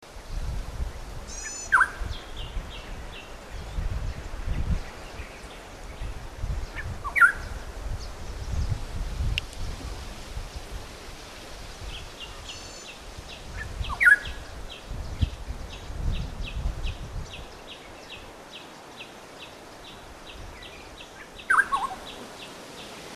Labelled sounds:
Black-headed Oriole (Oriolus larvatus)
- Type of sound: call, song
- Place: Noru Moru Lodge, near Mt Kenya, Kenya
- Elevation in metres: 1950
- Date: 2011-04-25